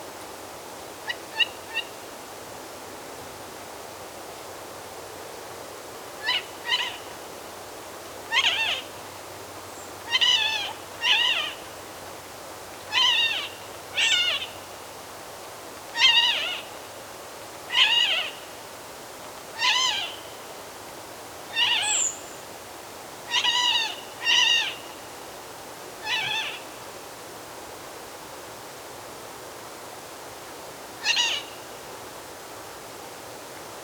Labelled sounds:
Long-eared Owl (Asio otus)
- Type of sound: Nocturnal call
- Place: Chassey, Côte-d'Or, Bourgogne-Franche-Comté, France
- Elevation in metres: 320
- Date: 2022-11-14 00:05